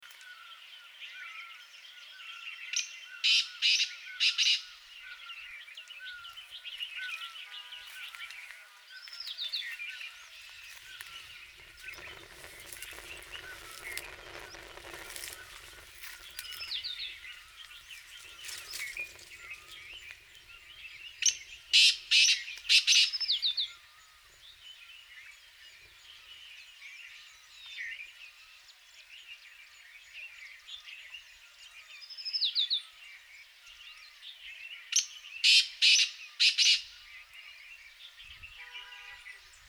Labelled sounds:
Black Francolin (Francolinus francolinus)
- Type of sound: call
- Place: Chafi, Uttarakhand, India
- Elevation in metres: 1900
- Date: 2016-04-07 07:30